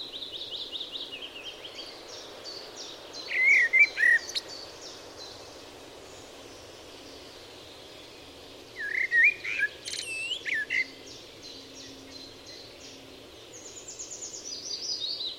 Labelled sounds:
Common Blackbird (Turdus merula)
- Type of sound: song